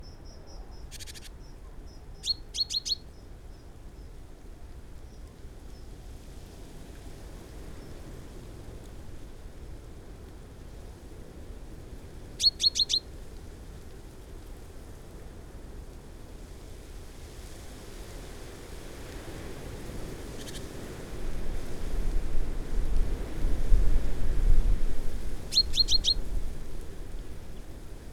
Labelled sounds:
Great Tit (Parus major)
- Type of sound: call
- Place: Ryedale (near West Lutton), North Yorkshire, England, United Kingdom
- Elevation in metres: 100
- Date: 2015-01-07 08:43